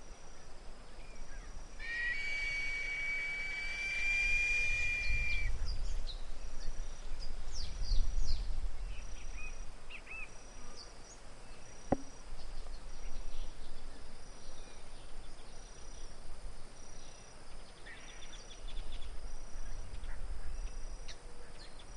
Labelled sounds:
Great Black Hawk (Buteogallus urubitinga)
- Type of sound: call